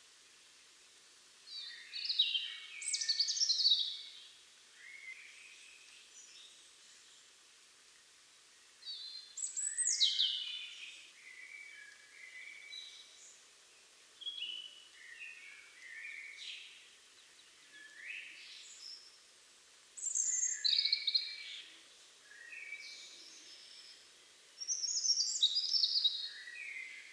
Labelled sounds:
European Robin (Erithacus rubecula)
- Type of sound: song